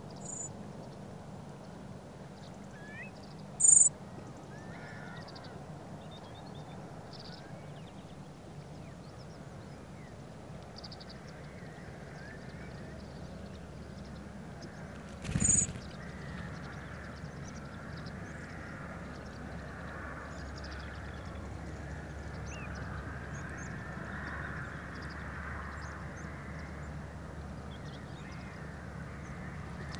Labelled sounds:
Common Blackbird (Turdus merula)
- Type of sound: flight call